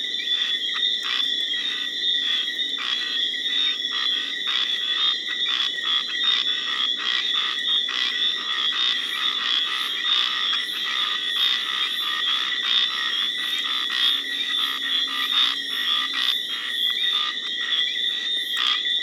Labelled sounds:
Common Snouted Treefrog (Scinax ruber)
- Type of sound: advertisement call
- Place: Dauphin, St Lucia
- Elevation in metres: 10
- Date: 2005-07-14 19:30